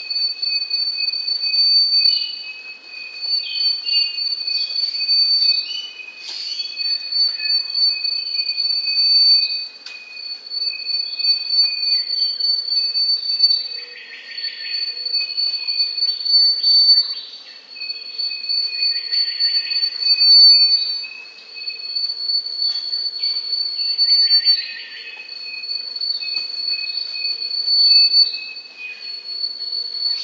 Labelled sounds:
Fernwren (Oreoscopus gutturalis)
- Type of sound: song